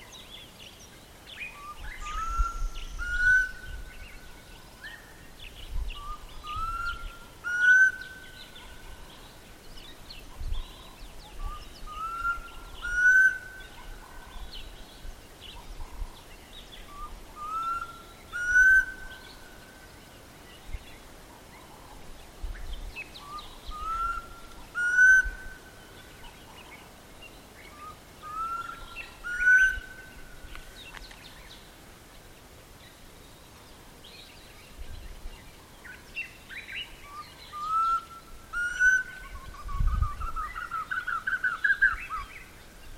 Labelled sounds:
Black Cuckoo (Cuculus clamosus)
- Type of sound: song